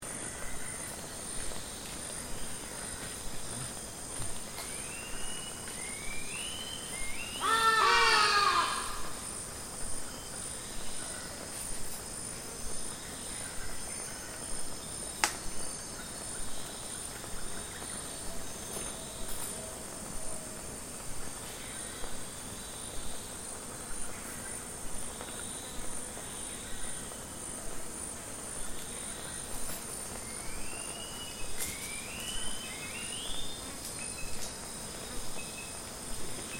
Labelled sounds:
Fraser's Rufous Thrush (Stizorhina fraseri)
- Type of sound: flight call, song
- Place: Lobeke National park, trail to gran savana, second point of recording., Cameroon
- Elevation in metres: 460
- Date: 2019-03-14 10:00